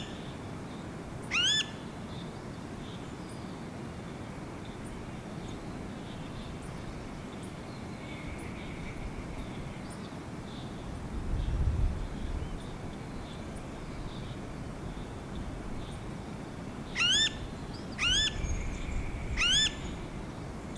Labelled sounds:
Crimson-mantled Woodpecker (Colaptes rivolii)